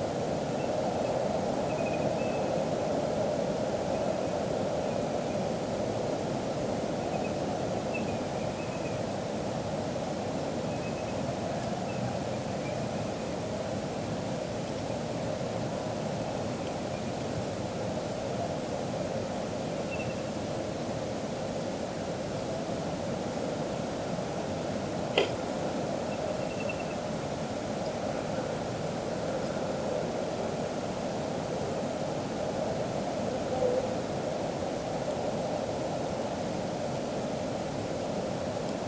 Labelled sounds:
Eurasian Whimbrel (Numenius phaeopus)
- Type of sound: nocturnal flight call